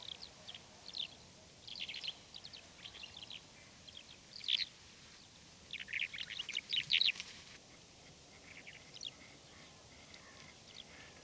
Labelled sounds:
Calandra Lark (Melanocorypha calandra)
- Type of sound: call, flight call
- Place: Mas Chauvet / ISTRES, France
- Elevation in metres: 30
- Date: 2021-11-21 10:00